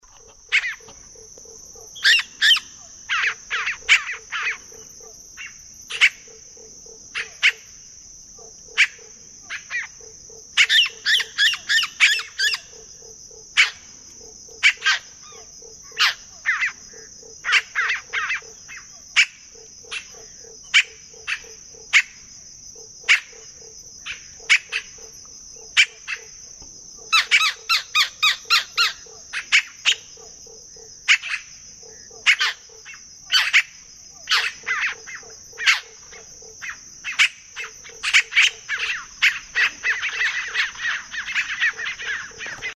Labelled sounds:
Scarlet-throated Tanager (Compsothraupis loricata)
- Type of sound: call, song
- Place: Riacho dos Machados - MG, Brazil
- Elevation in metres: 800
- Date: 2009-12-12 18:00